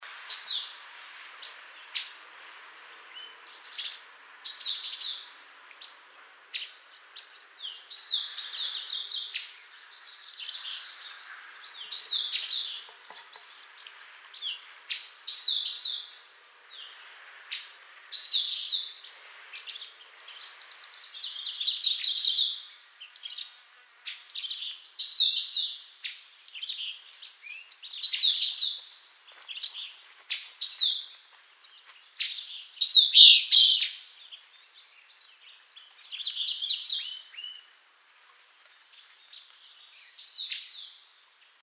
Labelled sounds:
Hooded Grosbeak (Hesperiphona abeillei)
- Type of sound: call
- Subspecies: pallida
- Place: Mesa de Arturo area, above Urique, Chihuahua, Mexico
- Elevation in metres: 2100
- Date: 2013-08-13 08:34